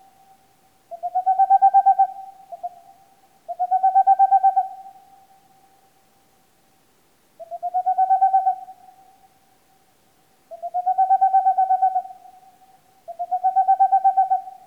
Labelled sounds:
Boreal Owl (Aegolius funereus)
- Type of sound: song